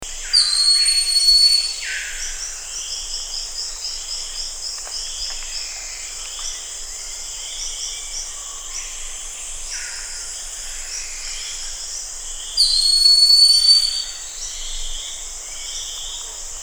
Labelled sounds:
Broad-winged Hawk (Buteo platypterus)
- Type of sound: song
- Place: Porto Velho, Rondônia, Brazil
- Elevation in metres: 110
- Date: 2015-09-11 09:00